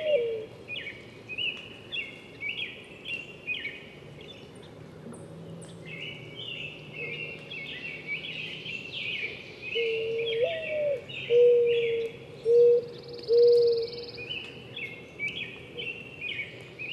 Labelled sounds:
Mourning Dove (Zenaida macroura)
- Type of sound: call